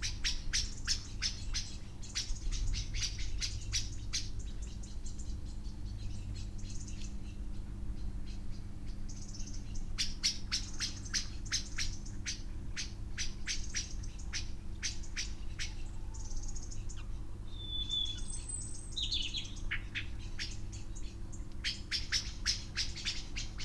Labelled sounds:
Common Blackbird (Turdus merula)